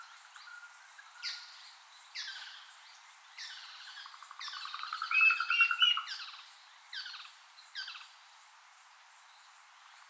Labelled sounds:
Ash-colored Tapaculo (Myornis senilis)
- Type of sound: song
- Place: Cajamarca, Tolima, Colombia
- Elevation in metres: 3400
- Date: 2013-03-23 17:45
- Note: Ref OHM435. 70% Confiabilidad